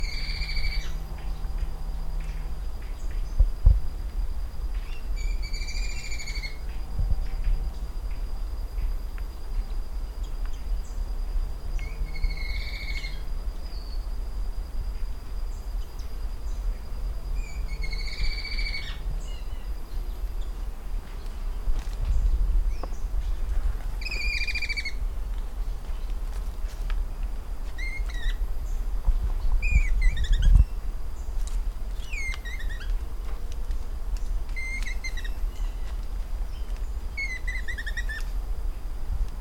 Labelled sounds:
Olive-backed Woodcreeper (Xiphorhynchus triangularis)
- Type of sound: song
- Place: Canaan - Ratachal 1, Peru
- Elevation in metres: 2100
- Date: 2022-07-10 09:30